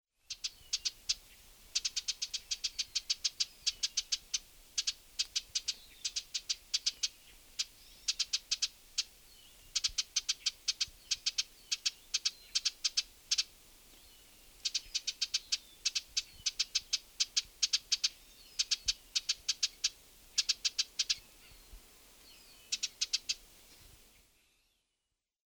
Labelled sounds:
Ruby-crowned Kinglet (Corthylio calendula)
- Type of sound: alarm call
- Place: Montosa Canyon, Santa Cruz County, Arizona, United States
- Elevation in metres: 1400
- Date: 2016-02-28 12:17
- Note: Agitated; responding to whistled screech-owl imitation. Recorded in desert riparian vegetation (hackberry-oak) along a creek